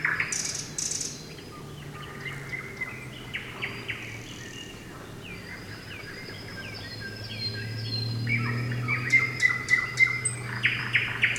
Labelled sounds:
Thrush Nightingale (Luscinia luscinia)
- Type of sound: song